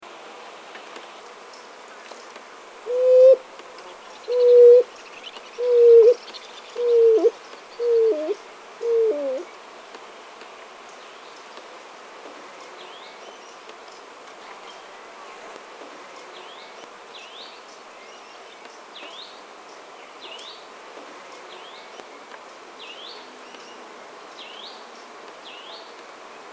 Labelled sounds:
Lesser Roadrunner (Geococcyx velox)
- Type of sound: song
- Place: Lower E slope Volcan de Fuego, Jalisco, Mexico
- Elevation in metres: 1600
- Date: 2015-04-05 09:48